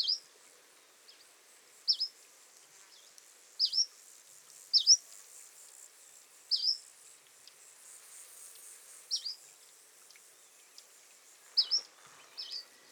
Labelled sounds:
Hume's Leaf Warbler (Phylloscopus humei)
- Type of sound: call